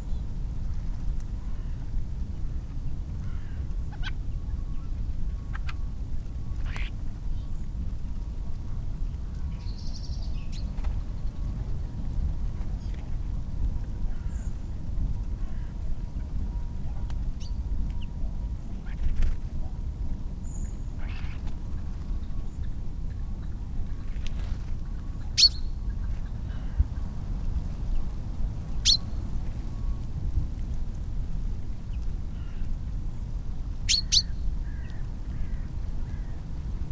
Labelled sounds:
Common Starling (Sturnus vulgaris)